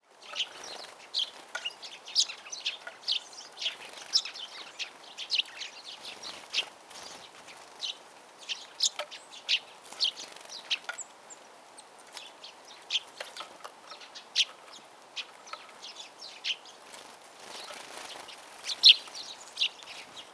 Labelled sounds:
Eurasian Tree Sparrow (Passer montanus)
- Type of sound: call
- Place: Järveküla, Viljandi Parish, Viljandi maakond, Estonia
- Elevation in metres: 50
- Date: 2024-01-20 10:30